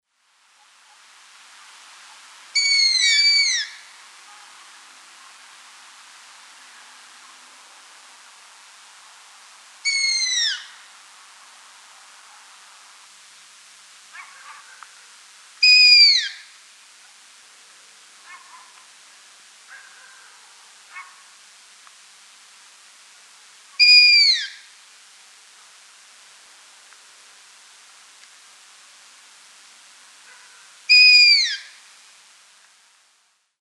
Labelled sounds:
Striped Owl (Asio clamator)
- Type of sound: song
- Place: Saladillo-Monte Batain, Buenos Aires, Argentina
- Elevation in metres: 45